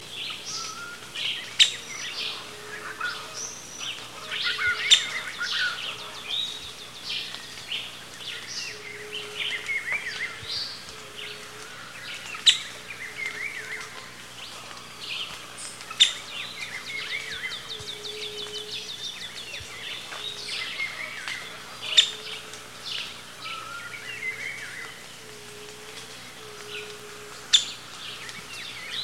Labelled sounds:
Smoky-brown Woodpecker (Leuconotopicus fumigatus)
- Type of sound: call
- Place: El Naranjo area, San Luis Potosí 200 -, Mexico
- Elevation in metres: 1100
- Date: 2000-06-06 09:00